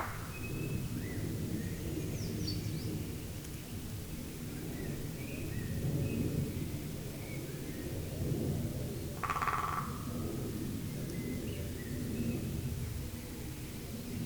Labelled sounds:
Great Spotted Woodpecker (Dendrocopos major)
- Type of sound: drumming